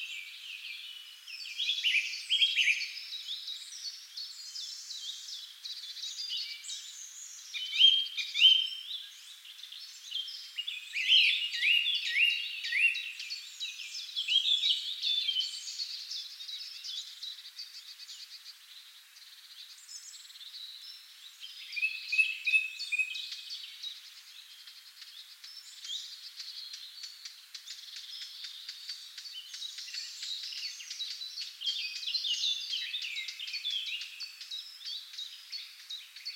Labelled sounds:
Song Thrush (Turdus philomelos)
- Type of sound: song